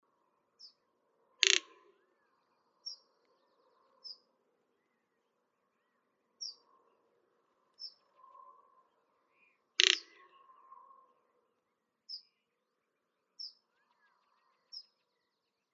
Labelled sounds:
Greater Roadrunner (Geococcyx californianus)
- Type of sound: bill rattle
- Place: Rodeo, Hidalgo County, New Mexico, United States
- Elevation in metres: 1200
- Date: 2015-05-30 06:27